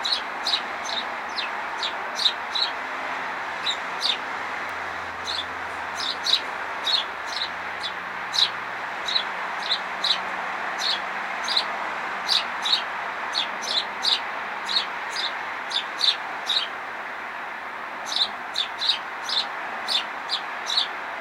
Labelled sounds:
House Sparrow (Passer domesticus)
- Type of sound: call